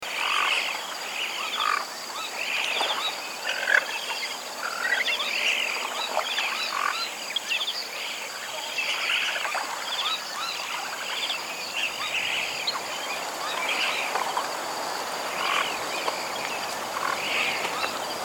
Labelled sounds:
Southern Pochard (Netta erythrophthalma)
- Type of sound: call
- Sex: male
- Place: Arusha National Park, Small Momela Lake, Arumeru, Arusha Region, Tanzania
- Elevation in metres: 1400
- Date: 2017-11-09 07:35